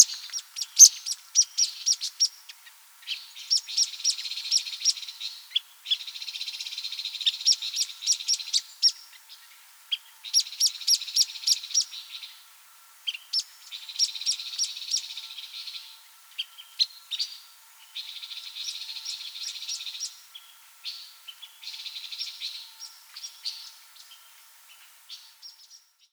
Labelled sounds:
Bar-throated Minla (Actinodura strigula)
- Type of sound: call
- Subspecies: malayana
- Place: Genting Highlands, Bentong, Selangor, Malaysia
- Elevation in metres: 1700
- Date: 2020-02-27 09:00